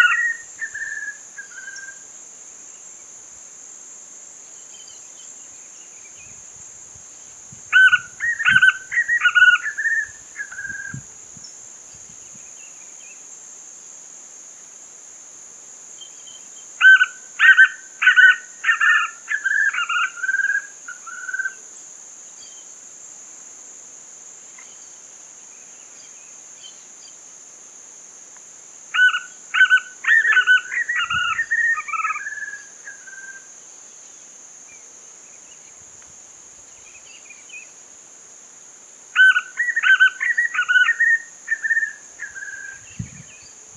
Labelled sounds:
White-eared Puffbird (Nystalus chacuru)
- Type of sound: song